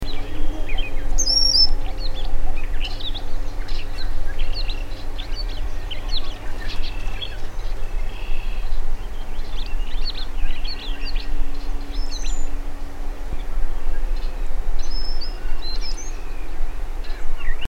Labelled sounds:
Brown-headed Cowbird (Molothrus ater)
- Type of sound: km south of Fishing Lake, SK call, whistled calls
- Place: Canada
- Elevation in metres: 3
- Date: 2013-06-04 20:13